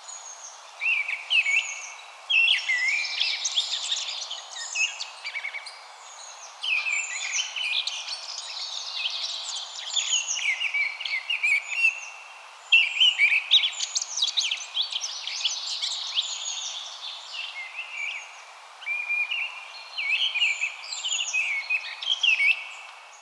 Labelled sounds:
Mistle Thrush (Turdus viscivorus)
- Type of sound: song